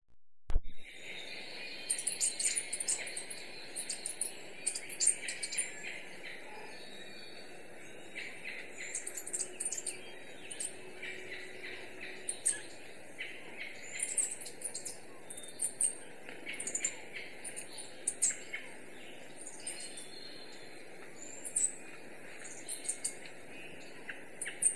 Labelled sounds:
Black-cheeked Warbler (Basileuterus melanogenys)
- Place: Sendero Los Quetzales, Chiriqui Province, Panama
- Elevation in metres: 2400
- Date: 2012-03-10 10:00